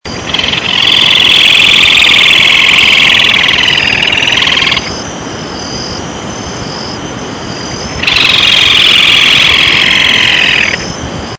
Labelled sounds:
Rufous-sided Crake (Laterallus melanophaius)
- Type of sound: song
- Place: Mata de Aldeia, Camaragibe, Pernambuco, Brazil
- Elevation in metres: 30
- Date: 2004-10-09 15:30
- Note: humid area near edge of forest